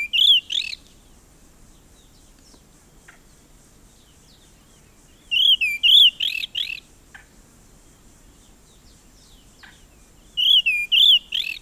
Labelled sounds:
Kurrichane Thrush (Turdus libonyana)
- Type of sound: song